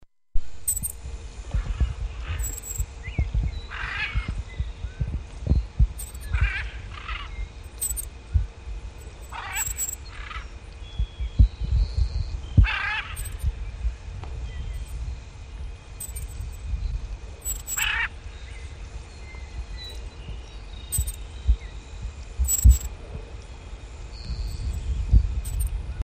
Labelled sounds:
Black-masked Finch (Coryphaspiza melanotis)
- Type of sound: song
- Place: Pampas del Heath, Madre de Dios, Peru
- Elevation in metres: 200
- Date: 2004-07-12 09:00